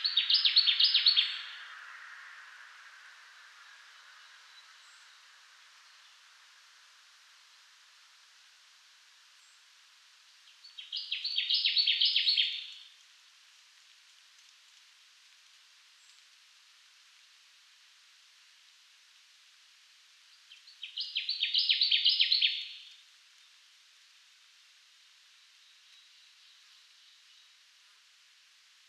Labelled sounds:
Connecticut Warbler (Oporornis agilis)
- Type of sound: song